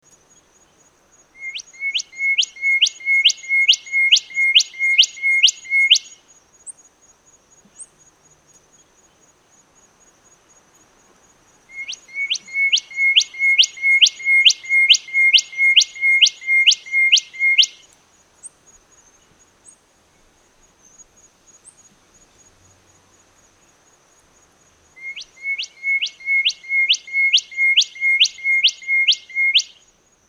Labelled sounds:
Spotted Quail-thrush (Cinclosoma punctatum)
- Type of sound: call, song
- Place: Kings Tableland Road, Wentworth Falls, New South Wales, Australia
- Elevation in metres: 850
- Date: 2016-01-10 11:15
- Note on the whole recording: song from the same bird as in XC329690, given as it was walking on the ground in dense growth, in response to playback